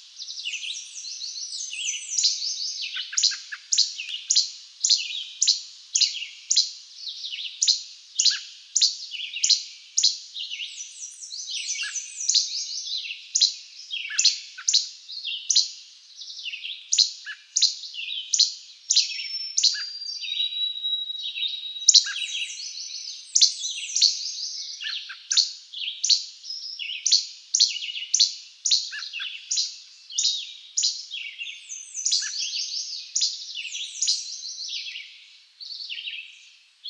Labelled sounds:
Least Flycatcher (Empidonax minimus)
- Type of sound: song